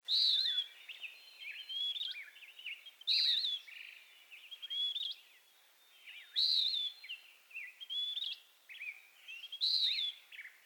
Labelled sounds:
Western Wood Pewee (Contopus sordidulus)
- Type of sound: dawn song
- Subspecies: veliei
- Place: Santa Ana River Valley, San Bernardino Mountains, United States
- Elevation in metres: 2000
- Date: 2001-06-04 05:15
- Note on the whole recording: 2nd recording of this bird